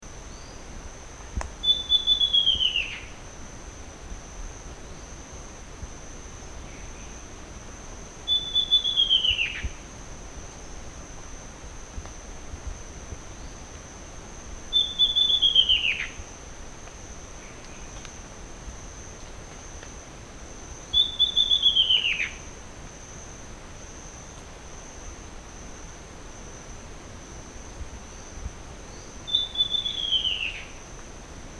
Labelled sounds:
Southern Chestnut-tailed Antbird (Sciaphylax hemimelaena)
- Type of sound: song
- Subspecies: pallens
- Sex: male
- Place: Comodoro, Mato Grosso, Brazil
- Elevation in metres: 650
- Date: 2014-03-21 08:00